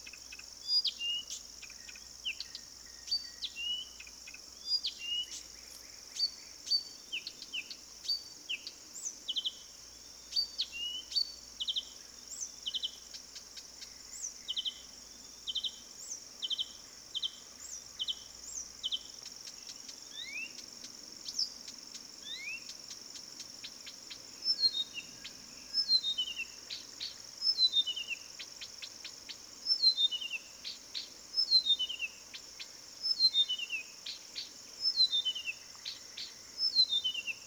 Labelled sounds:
Blyth's Reed Warbler (Acrocephalus dumetorum)
- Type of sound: song